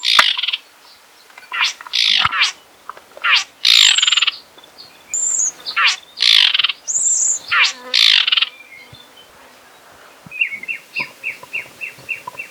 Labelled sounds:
Black-backed Puffback (Dryoscopus cubla)
- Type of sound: alarm call
- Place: Klerksdorp, Southern DC, North West, South Africa
- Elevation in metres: 1400
- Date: 2019-01-16 08:30
- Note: What would appear to be alarm call after I used playback of their normal call